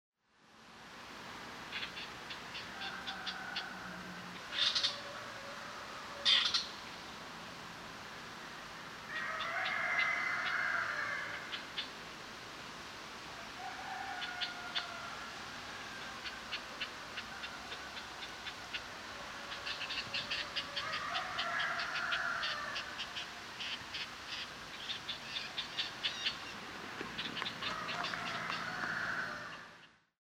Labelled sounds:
Isabelline Shrike (Lanius isabellinus)